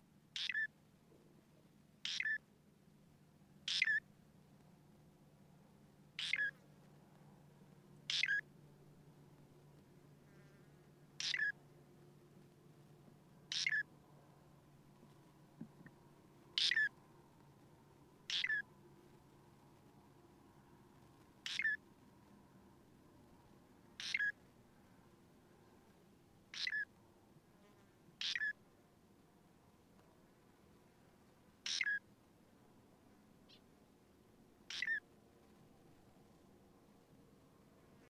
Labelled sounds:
Great Grey Shrike (Lanius excubitor)
- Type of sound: song